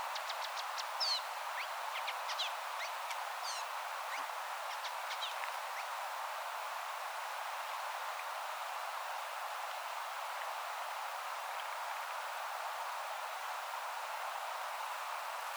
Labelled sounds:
Golden-backed Mountain Tanager (Cnemathraupis aureodorsalis)